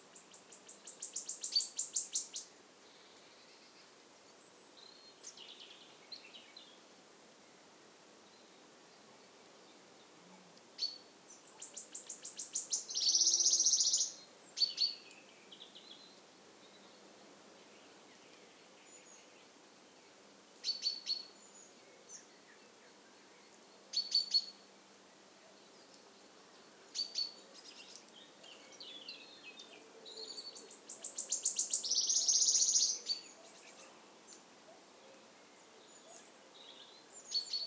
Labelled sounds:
Wood Warbler (Phylloscopus sibilatrix)
- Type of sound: song